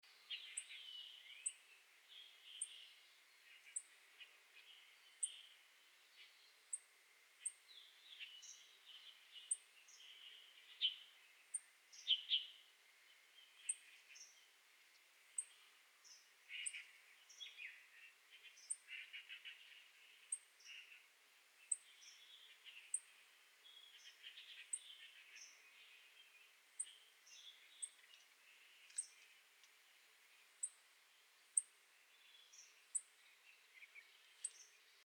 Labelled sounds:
Tristram's Bunting (Emberiza tristrami)
- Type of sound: call
- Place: Luojing Water Conservation Forest, Shanghai, China
- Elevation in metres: 0
- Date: 2020-05-16 08:47